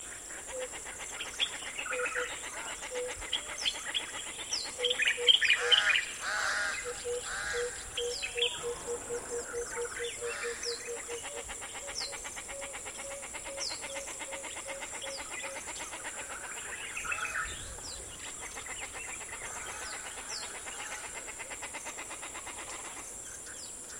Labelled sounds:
Piping Hornbill (Bycanistes fistulator)
- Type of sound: call
- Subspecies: fistulator
- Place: Cosrou, Dabou, Lagunes, Ivory Coast
- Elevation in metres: 40
- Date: 2015-12-11 16:30
- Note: 6 birds perched on a naked tree